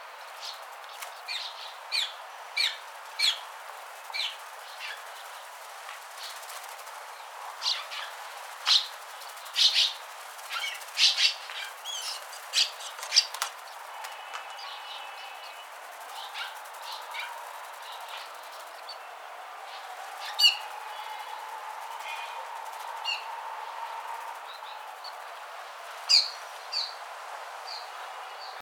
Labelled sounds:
Chestnut-collared Swallow (Petrochelidon rufocollaris)
- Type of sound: flight call